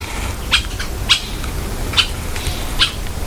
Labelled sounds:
Little Woodpecker (Veniliornis passerinus)
- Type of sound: call
- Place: Timbaúba, Pernambuco, Brazil
- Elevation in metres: 440
- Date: 2012-04-14 08:51
- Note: Mata do Engenho Xixá, Macaparana